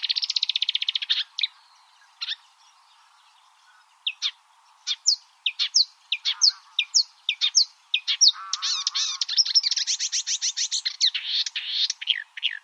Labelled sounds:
Marsh Warbler (Acrocephalus palustris)
- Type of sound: song